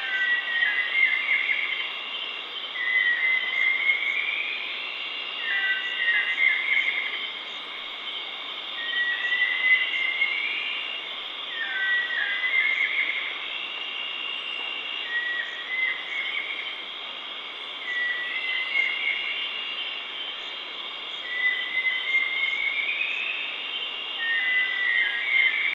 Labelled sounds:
Hook-billed Kingfisher (Melidora macrorrhina)
- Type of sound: song